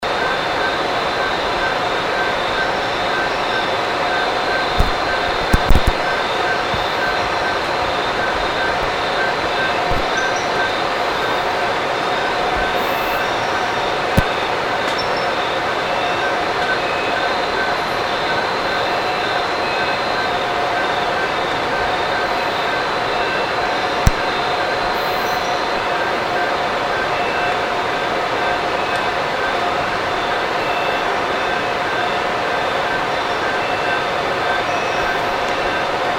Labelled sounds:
Cloud-forest Pygmy Owl (Glaucidium nubicola)
- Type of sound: song
- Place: Parque Natural Tatama, Colombia
- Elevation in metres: 2400
- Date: 2013-03-26 18:30